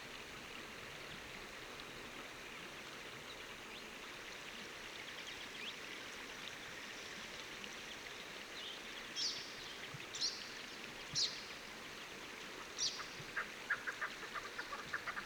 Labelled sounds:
Chukar Partridge (Alectoris chukar)
- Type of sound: song